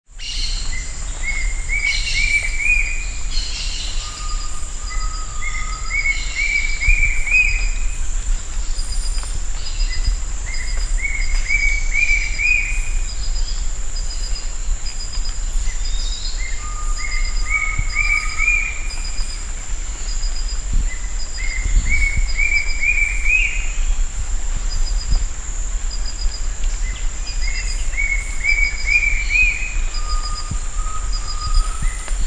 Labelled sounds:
Bright-rumped Attila (Attila spadiceus)
- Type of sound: Song
- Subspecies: spadiceus
- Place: Muyuna Lodge, Loreto, Peru
- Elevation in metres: 120
- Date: 2010-06-10 10:50